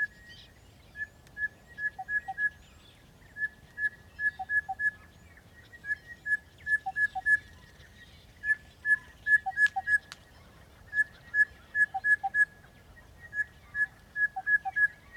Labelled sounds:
Crested Bellbird (Oreoica gutturalis)
- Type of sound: song